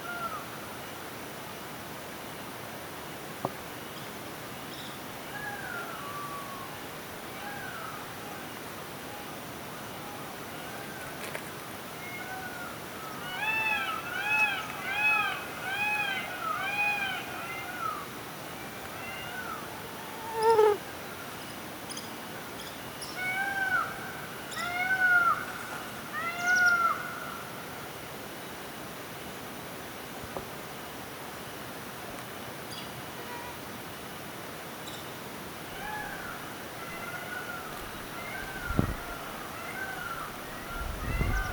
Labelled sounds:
Indian Peafowl (Pavo cristatus)
- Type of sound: song